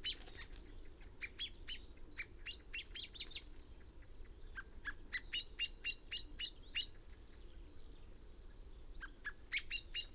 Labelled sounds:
Common Blackbird (Turdus merula)